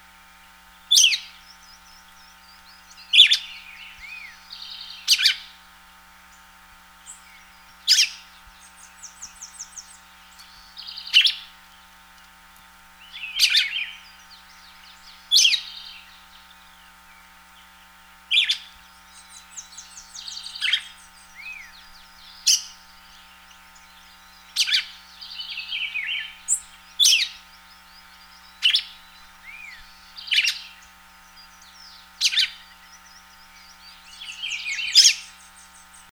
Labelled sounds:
Red-cowled Cardinal (Paroaria dominicana)
- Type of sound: canto
- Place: Pico do Jabre, Matureia-PB, Paraíba, Brazil
- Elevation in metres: 865
- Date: 2015-01-16 05:40